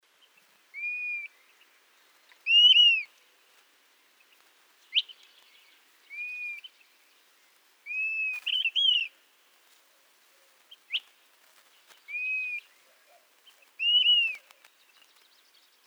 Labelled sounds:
Dusky-capped Flycatcher (Myiarchus tuberculifer)
- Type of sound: dawn song
- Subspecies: olivascens
- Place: Portal, Arizona, United States
- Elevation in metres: 1400
- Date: 2015-05-28 04:52
- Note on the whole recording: dawn song from up on a hill above the riparian, given from a Mountain Mahogany like shrub in rather open woodland on the hillside; this was the end (it flew down into the riparian)